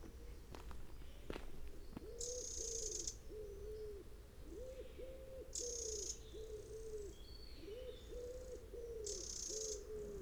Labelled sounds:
Eurasian Wren (Troglodytes troglodytes)
- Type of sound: call, song
- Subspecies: troglodytes
- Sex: male
- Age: adult
- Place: Ryedale District (near West Lutton), North Yorkshire, England, United Kingdom
- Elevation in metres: 110
- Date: 2021-08-24 07:26
- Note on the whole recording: Wren call ... song ... not edited ... background noise ... grey squirrel in there as well